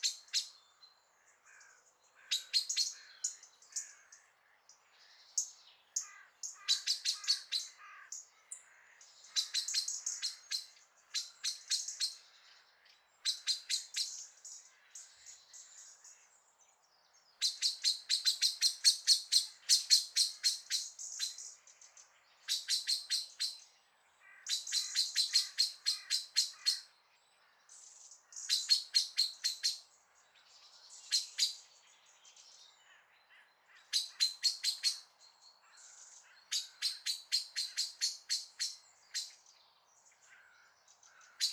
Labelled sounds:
Common Blackbird (Turdus merula)
- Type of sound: alarm call